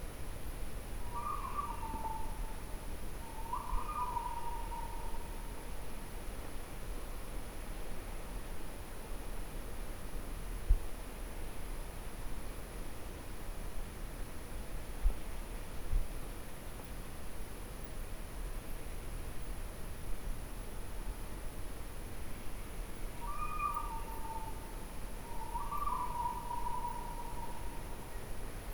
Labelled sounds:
Tawny Owl (Strix aluco)
- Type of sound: song
- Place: Görlitz (near Rietschen), Dresden, Sachsen, Germany
- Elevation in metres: 150
- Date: 2017-08-03 21:30